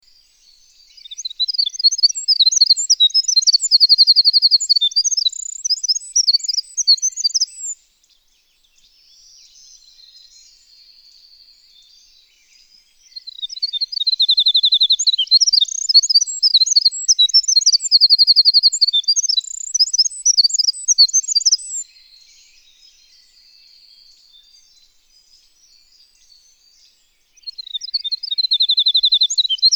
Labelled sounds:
Winter Wren (Troglodytes hiemalis)
- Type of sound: song
- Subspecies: hiemalis
- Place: Moose Brook, Coos Co., New Hampshire, United States
- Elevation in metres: 640
- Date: 2011-05-26 05:40